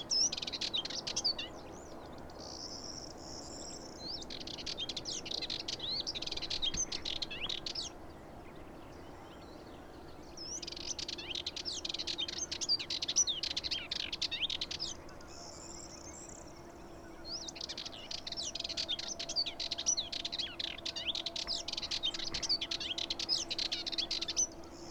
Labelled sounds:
Sardinian Warbler (Curruca melanocephala)
- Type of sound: song